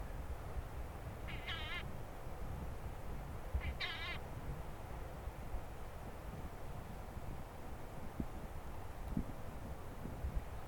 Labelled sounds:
European Storm Petrel (Hydrobates pelagicus)
- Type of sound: call
- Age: adult
- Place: Arrondissement de Brest (near Le Conquet), Finistere, Brittany, France
- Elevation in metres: 0
- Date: 2022-08-02 23:58